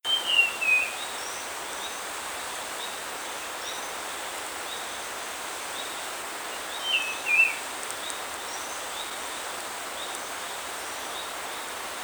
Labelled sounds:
Olive-flanked Ground Robin (Cossypha anomala)
- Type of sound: song
- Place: Kisinga Rugaro Forest Reserve (aka - Kisinga Lugano), Tanzania
- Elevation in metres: 1770
- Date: 1992-01-29 05:45